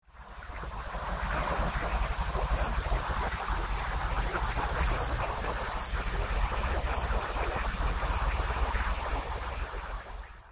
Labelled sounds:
Common Kingfisher (Alcedo atthis)
- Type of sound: call
- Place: Zlatinata, Strelcha, Pazardzhik Province, Bulgaria
- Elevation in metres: 480
- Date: 2015-08-24 17:48